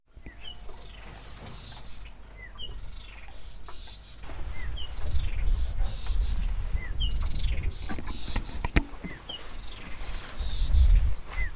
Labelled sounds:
Apolinar's Wren (Cistothorus apolinari)
- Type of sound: song
- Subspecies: apolinari
- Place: Vereda La Puerta, Tota, Lago de Tota (5.506, -72.963) - Tota, Boyaca, Colombia
- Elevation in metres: 3015
- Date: 2020-03-14 08:30